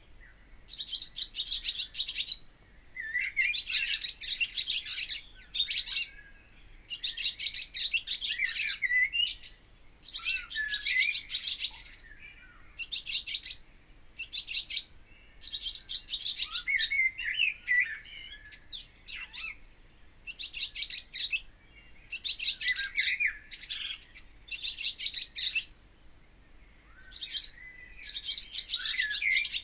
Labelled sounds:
Barn Swallow (Hirundo rustica)
- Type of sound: song